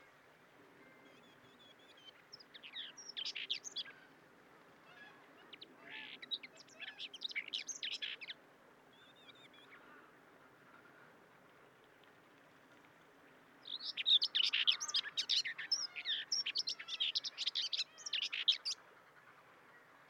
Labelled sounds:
Common Whitethroat (Curruca communis)